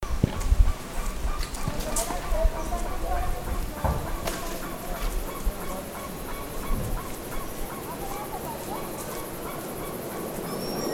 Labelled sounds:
Andean Guan (Penelope montagnii)
- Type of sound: call
- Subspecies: montagnii
- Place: Parque Natural Chicaque, Cundinamarca, Colombia
- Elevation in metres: 2300
- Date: 2018-07-08 15:01